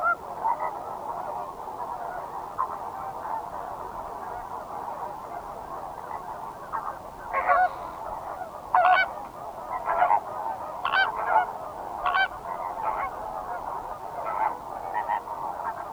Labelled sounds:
Greater Flamingo (Phoenicopterus roseus)
- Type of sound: call